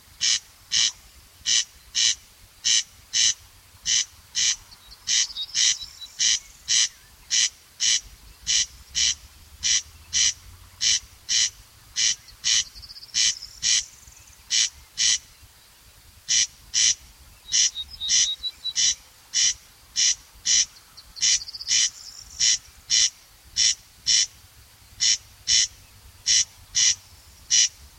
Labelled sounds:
Corn Crake (Crex crex)
- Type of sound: song